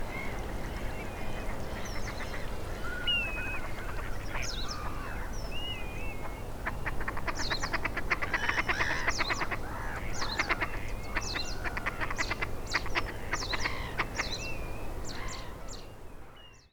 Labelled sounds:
Mallard (Anas platyrhynchos)
- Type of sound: call
- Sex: female, male
- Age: adult
- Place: L'Aiguillon-la-Presqu'ile, Vendée, Pays de la Loire, France
- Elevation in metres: 0
- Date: 2023-09-29 08:30